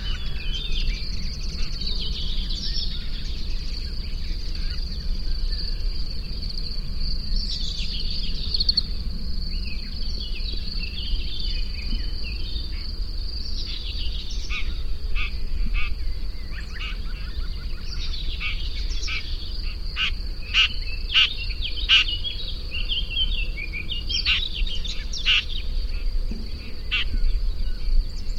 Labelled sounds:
Red-backed Shrike (Lanius collurio)
- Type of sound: call